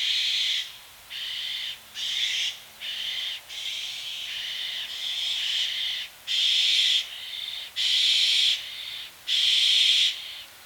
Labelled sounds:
Australian Masked Owl (Tyto novaehollandiae)